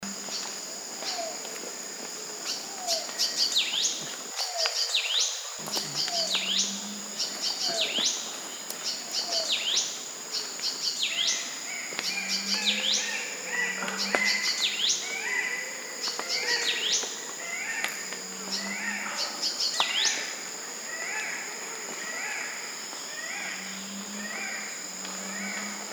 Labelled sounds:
White-naped Monarch (Carterornis pileatus)
- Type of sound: song
- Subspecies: pileatus
- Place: north of Weda Resort, Central Halmahera, North Maluku (approx location), Indonesia
- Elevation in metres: 120
- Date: 2014-08-24 08:37
- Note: High in primary forest canopy